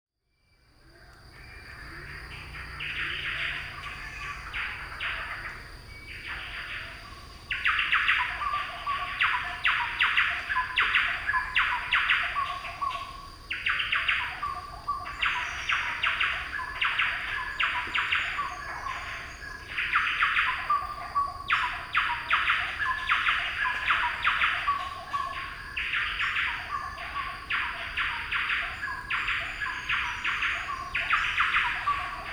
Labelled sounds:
Chowchilla (Orthonyx spaldingii)
- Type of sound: song
- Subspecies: spaldingii
- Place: Paluma Range National Park, Queensland, Australia
- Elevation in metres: 900
- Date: 2022-02-11 08:00